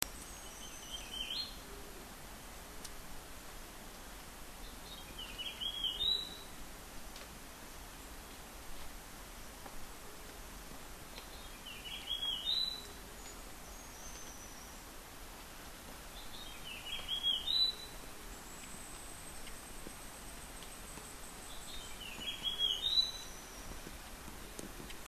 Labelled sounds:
Russet-crowned Warbler (Myiothlypis coronata)
- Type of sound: song
- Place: La Aurora, Galan, Yariguies, Santander, Colombia
- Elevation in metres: 2700
- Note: One of the better recordings from this study